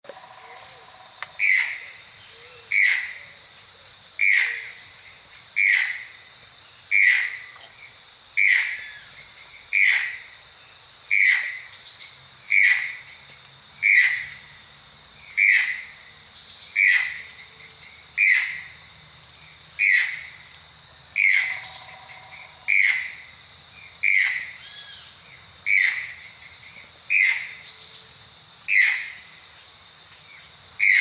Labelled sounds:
Channel-billed Toucan (Ramphastos vitellinus)
- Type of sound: call
- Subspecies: ariel
- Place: Reserva Ecológica de Guapi Açu (REGUA), RJ, Brazil
- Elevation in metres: 30
- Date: 2017-08-26 08:30
- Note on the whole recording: About 40ft away in canopy of early-successional forest